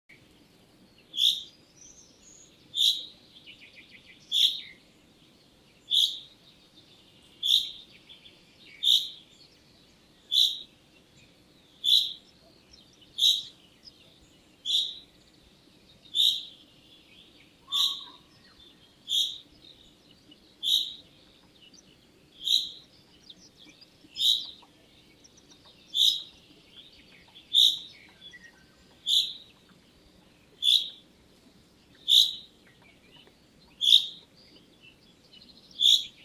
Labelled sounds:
Common Chaffinch (Fringilla coelebs)
- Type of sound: call
- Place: Dahme-Spreewald (near Storkow (Mark)), Brandenburg, Germany
- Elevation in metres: 40
- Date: 2016-07-04 05:10